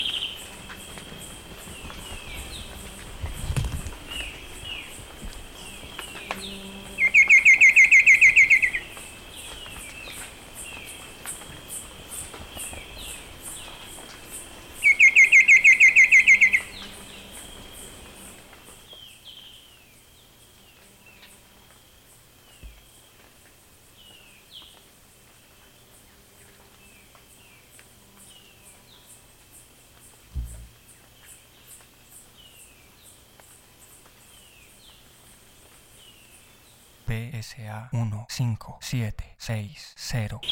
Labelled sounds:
Bicolored Antvireo (Dysithamnus occidentalis)
- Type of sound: song
- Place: Apía, Risaralda, Colombia
- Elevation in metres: 2200